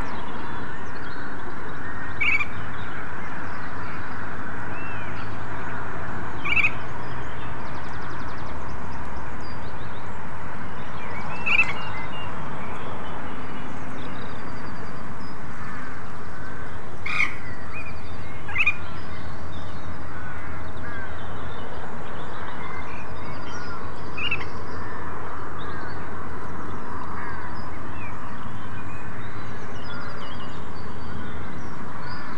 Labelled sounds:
Little Grebe (Tachybaptus ruficollis)
- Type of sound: call